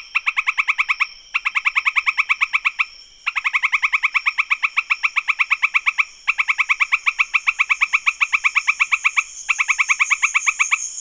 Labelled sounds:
White-crowned Tapaculo (Scytalopus atratus)
- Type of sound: song